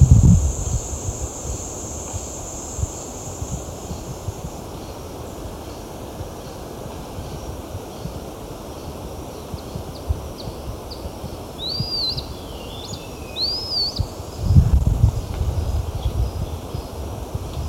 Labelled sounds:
Double-toothed Kite (Harpagus bidentatus)
- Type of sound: display flight